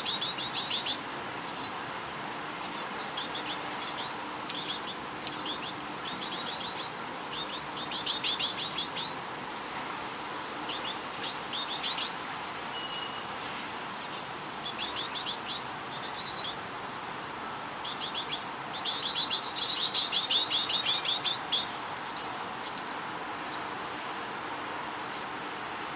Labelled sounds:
Lesser Goldfinch (Spinus psaltria)
- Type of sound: call